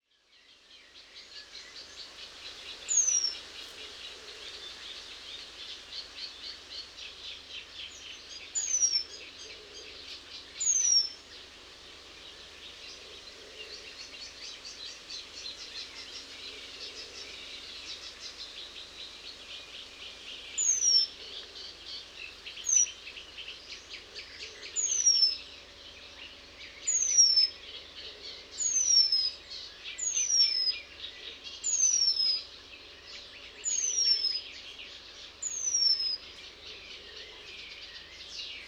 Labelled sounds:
Eurasian Penduline Tit (Remiz pendulinus)
- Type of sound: call
- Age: adult
- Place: Vega de Toledo (near Toledo), Toledo, Castile-La Mancha, Spain
- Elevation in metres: 460
- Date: 2023-05-17 09:30
- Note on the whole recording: Couple of birds perched next to the nest, that they are building